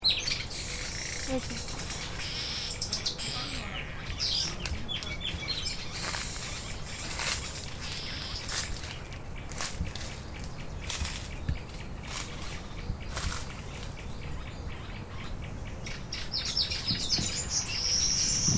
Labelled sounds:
Village Weaver (Ploceus cucullatus)
- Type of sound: song
- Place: Mbam et Djerem National Park, starting point in the bank of the river, Cameroon
- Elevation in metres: 750
- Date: 2019-03-07 11:00
- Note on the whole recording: Same male as XC468046: but in this case in a longer cut . This is the 3 cut. Same recording distance